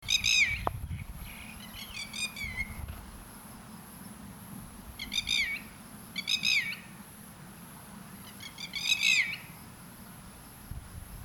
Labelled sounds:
Red-wattled Lapwing (Vanellus indicus)
- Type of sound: call
- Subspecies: atronuchalis
- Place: Tambon Bang Muang, Amphoe Takua Pa, Chang Wat Phang-nga, Thailand
- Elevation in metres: 10
- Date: 2016-12-30 09:30
- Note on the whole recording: This is a recording of three lapwings on the ground in a large mangosteen orchard. The lapwings were calling before I approached, and continued calling as they flew off. I think that one or more may have been nesting nearby because one continued to fly and circled overhead until I departed. The main north-south coastal highway is about 300 meters distant and the recording has some local automobile and truck traffic